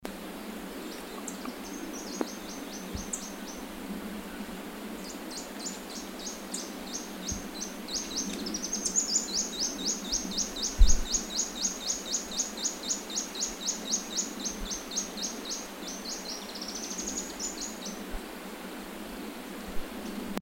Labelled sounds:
Plain Xenops (Xenops minutus)
- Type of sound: song
- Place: APA Capivari Monos, São Paulo, SP, Brazil
- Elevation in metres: 700
- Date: 2010-09-20 08:00